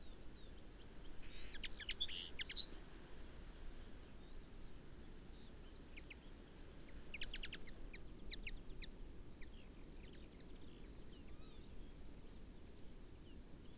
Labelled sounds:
Common Linnet (Linaria cannabina)
- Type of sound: song